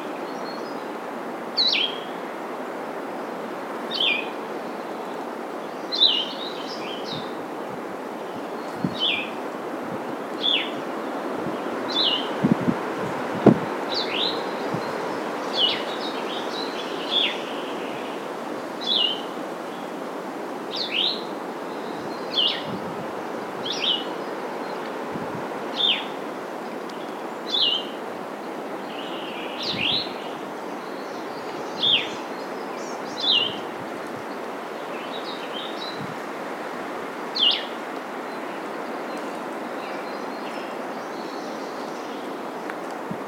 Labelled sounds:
Cassin's Vireo (Vireo cassinii)
- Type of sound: song